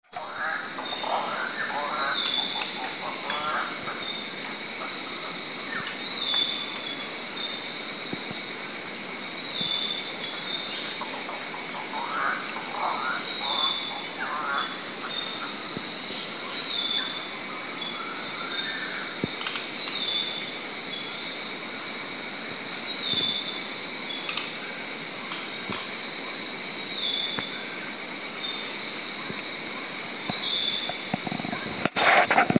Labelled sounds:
Red-bearded Bee-eater (Nyctyornis amictus)
- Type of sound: call
- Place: Crocker NP Headquarters, nr. Keningau, Sabah, Malaysia
- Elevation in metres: 1100
- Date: 2013-05-22 13:00
- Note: Less common 'frog-call'